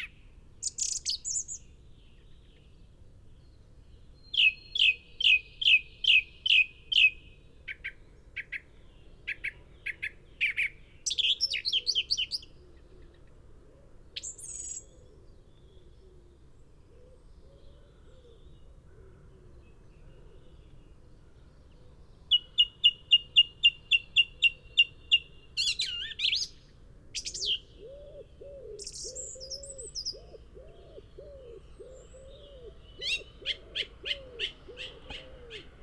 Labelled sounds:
Song Thrush (Turdus philomelos)
- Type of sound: song